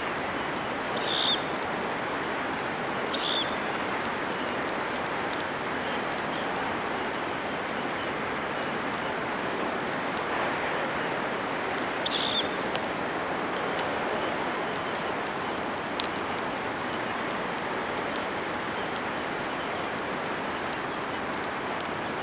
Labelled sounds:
Dunlin (Calidris alpina)